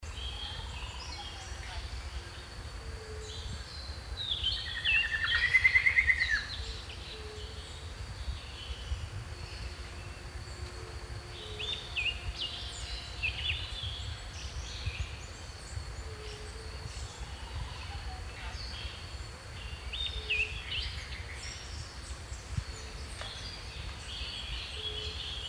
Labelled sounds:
Rusty-breasted Antpitta (Grallaricula ferrugineipectus)
- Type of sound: song
- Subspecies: ferrugineipectus
- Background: Turdus flavipes (song), Geotrygon linearis (song), Attila spadiceus (song), Psarocolius decumanus (calls), Piculus rubiginosus (drum), Sclerurus albigularis (calls), Ramphastos sulfuratus (song), Pyrrhomyias cinnamomea (call), Pionus sordidus (calls)
- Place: Magdalena: San Lorenzo ridge, Sierra Nevada de Santa Marta, Colombia
- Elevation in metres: 1550
- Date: 2007-02-15 07:30
- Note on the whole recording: Humid forest. Krabbe (2008) cut 2. Tape reference: A 486-535, -556, -587